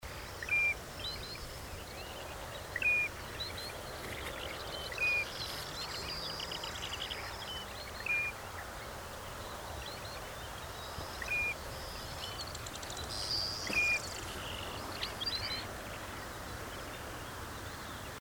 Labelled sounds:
Iberian Grey Shrike (Lanius meridionalis)
- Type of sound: song
- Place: Segrià (near Aspa), Lleida, Catalunya, Spain
- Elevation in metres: 260
- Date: 2024-03-30 10:00